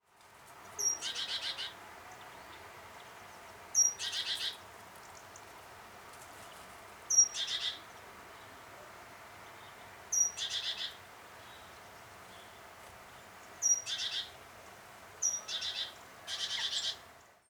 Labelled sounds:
Great Tit (Parus major)
- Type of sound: alarm call
- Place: Cordes-sur-Ciel, Tarn, Occitanie, France
- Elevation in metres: 280
- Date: 2022-01-16 11:40
- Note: High-pass filtered (1000Hz, 6dB). r-05 + clippy em272 stereo